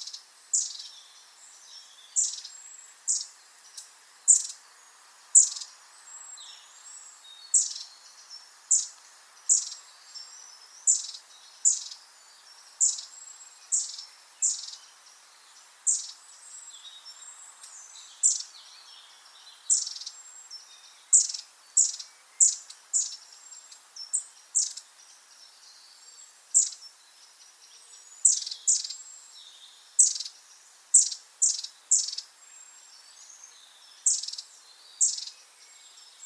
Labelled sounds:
Long-tailed Tit (Aegithalos caudatus)
- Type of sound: call